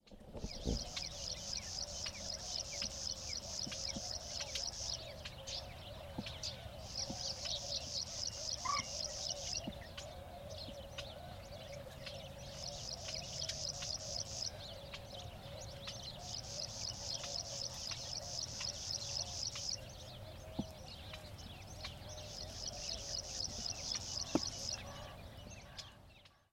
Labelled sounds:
Delicate Prinia (Prinia lepida)
- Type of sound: song
- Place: Dubai, United Arab Emirates
- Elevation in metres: 70
- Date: 2018-01-13 08:30
- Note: Singing from reedbed at close range